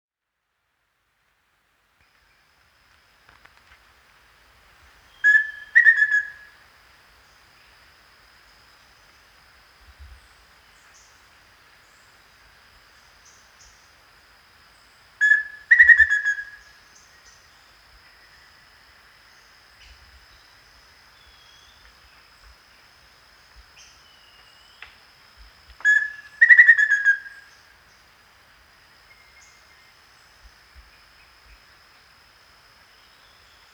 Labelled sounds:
Black-faced Antthrush (Formicarius analis)
- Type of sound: song
- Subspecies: saturatus
- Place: Palmichal, Carabobo, Venezuela
- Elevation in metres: 1000